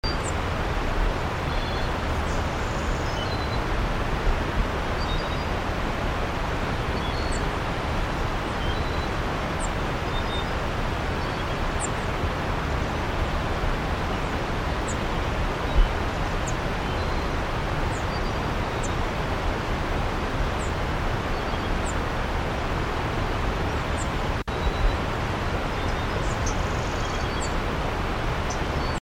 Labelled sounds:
Andean Solitaire (Myadestes ralloides)
- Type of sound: song
- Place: Llushpe, Leimebamba, Amazonas, Peru
- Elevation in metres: 2200
- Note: notice tone ladders